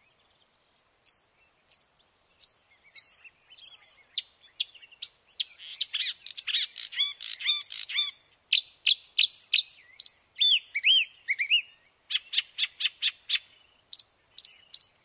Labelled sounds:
Marsh Warbler (Acrocephalus palustris)